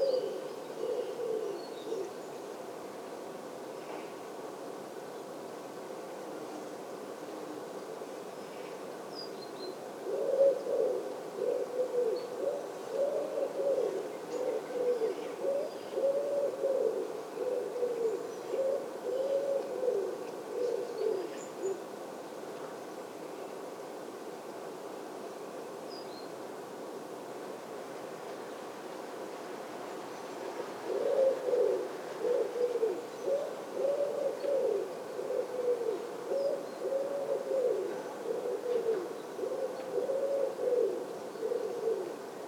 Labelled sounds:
Common Wood Pigeon (Columba palumbus)
- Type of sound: song